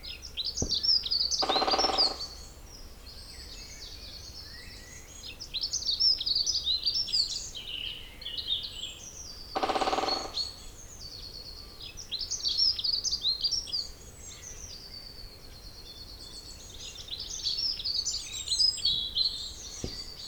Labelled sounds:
Great Spotted Woodpecker (Dendrocopos major)